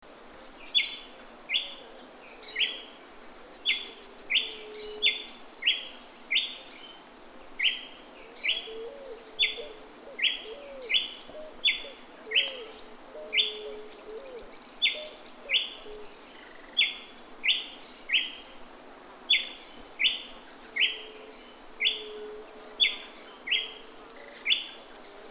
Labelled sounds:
Ruby-crowned Tanager (Tachyphonus coronatus)
- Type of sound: song
- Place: Anhembi, São Paulo, Brazil
- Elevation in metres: 460
- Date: 2016-12-14 06:30
- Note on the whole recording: FCF02365 - Fonoteca Casa da Floresta